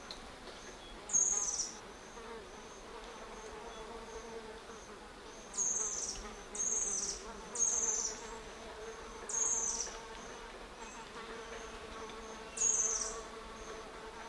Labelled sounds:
White-chinned Sapphire (Chlorestes cyanus)
- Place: Palestina, Baures, Itenez, Beni Department, Bolivia
- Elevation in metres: 170
- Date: 2020-11-05 10:05
- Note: bird in high terra firme forest with healthy undergrowth